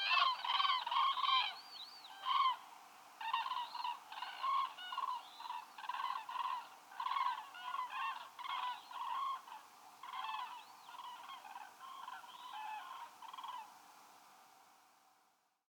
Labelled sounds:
Common Crane (Grus grus)
- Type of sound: nocturnal flight call